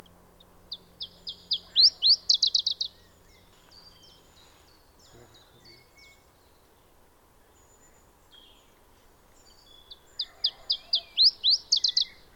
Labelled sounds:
Iberian Chiffchaff (Phylloscopus ibericus)
- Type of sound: song
- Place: Antoing, Hainaut, Wallonie, Belgium
- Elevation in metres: 20
- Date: 2021-05-01 16:00